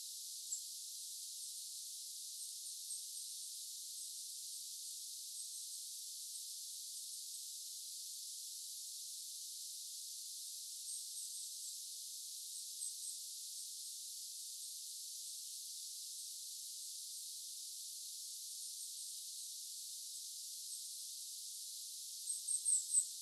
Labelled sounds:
Goldcrest (Regulus regulus)
- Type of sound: call